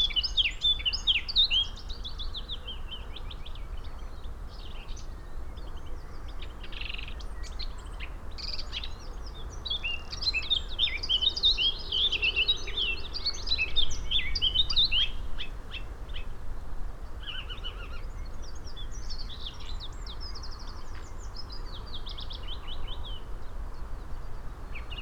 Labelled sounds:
Eurasian Blackcap (Sylvia atricapilla)
- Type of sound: song